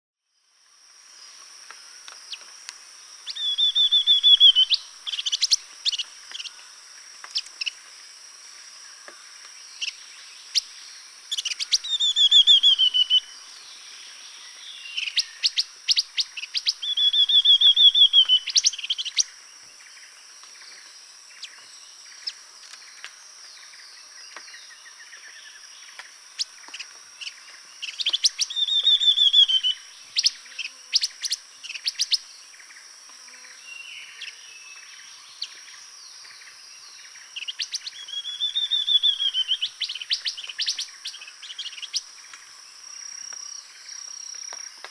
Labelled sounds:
Scaly-crowned Babbler (Malacopteron cinereum)
- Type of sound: call
- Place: Deremakot forest reserve, Sabah, Borneo, Malaysia
- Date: 2017-02-09 08:00